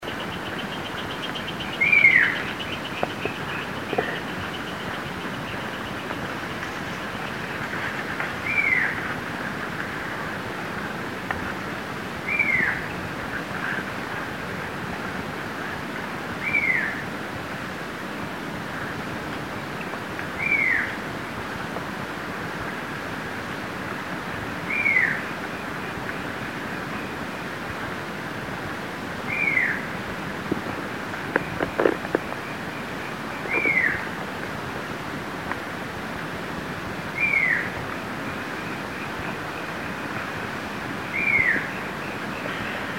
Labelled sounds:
Ocellated Tapaculo (Acropternis orthonyx)
- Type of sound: song
- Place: Tibaná, Boyacá, vereda Chiguatá, Colombia
- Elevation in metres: 2917
- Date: 2012-09-07 06:30